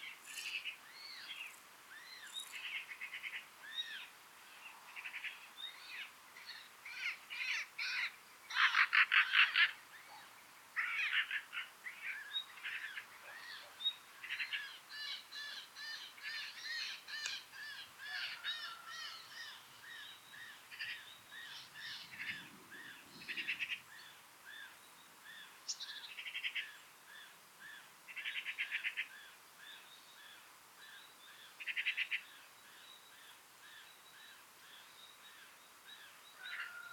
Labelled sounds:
European Roller (Coracias garrulus)
- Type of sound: call, flight call
- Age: adult, juvenile
- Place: Arrondissement d'Arles (near Mouriès), Bouches-du-Rhône, Provence-Alpes-Côte d'Azur, France
- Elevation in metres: 80
- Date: 2021-08-04 18:30
- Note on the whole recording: Calls from a family group